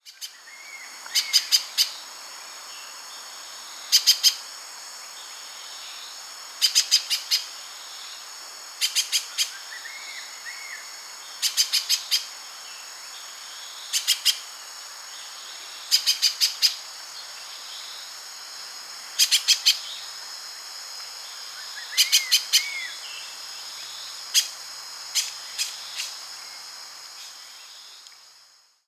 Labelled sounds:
Little Spiderhunter (Arachnothera longirostra)
- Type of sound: call
- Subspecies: cinireicollis
- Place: Telecom Road, Wang Mai village, Chumphon, Thailand
- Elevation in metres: 380
- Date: 2018-10-21 08:36
- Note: Bird observed calling while foraging